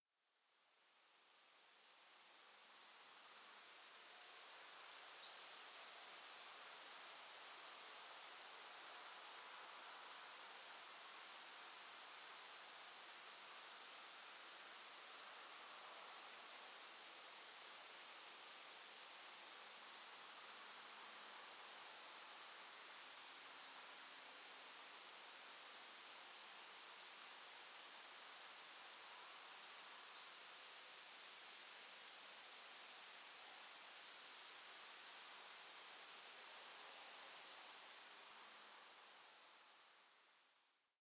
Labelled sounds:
Ortolan Bunting (Emberiza hortulana)
- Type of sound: flight call, nocturnal flight call
- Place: Arnhem, Arnhem, Gelderland, Netherlands
- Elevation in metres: 10
- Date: 2017-08-22 05:12